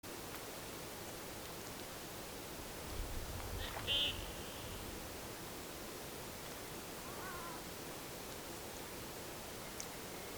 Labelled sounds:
Common Goldeneye (Bucephala clangula)
- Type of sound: song
- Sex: male
- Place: Momskiy Natsional'nyy Ulus, Sakha Republic, Russian Federation
- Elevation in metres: 500
- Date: 2021-06-12 22:00